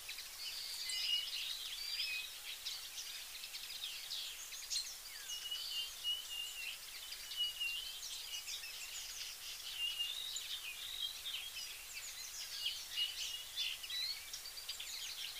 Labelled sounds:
Common Linnet (Linaria cannabina)